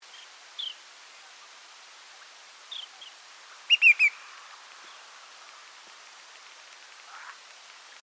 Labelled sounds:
Greater Yellowlegs (Tringa melanoleuca)
- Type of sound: call
- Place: El Duraznillo, Sarmiento, Chubut, Argentina
- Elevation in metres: 280
- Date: 2018-02-10 12:00
- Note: flushed from about 40ft away on edge of large lake